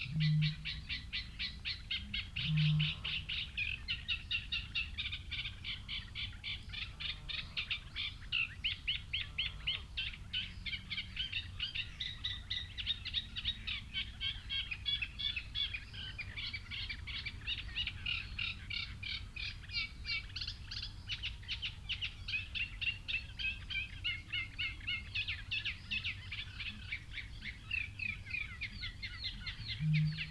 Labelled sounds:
Eurasian Bittern (Botaurus stellaris)
- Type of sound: song